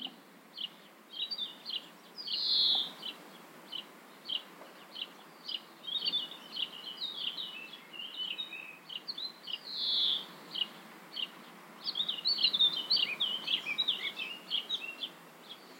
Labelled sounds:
European Greenfinch (Chloris chloris)